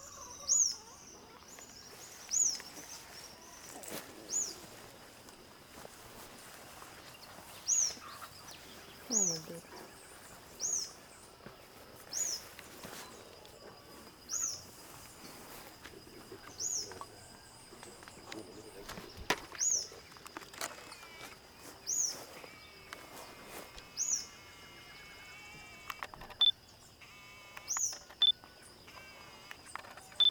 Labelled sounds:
White-fronted Tyrannulet (Phyllomyias zeledoni)
- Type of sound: song